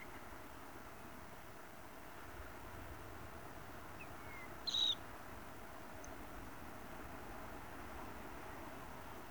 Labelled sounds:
Dunlin (Calidris alpina)
- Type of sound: call, flight call
- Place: Tacumshin Lake (East End), County Wexford, Ireland
- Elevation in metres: 0
- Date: 2023-08-30 02:30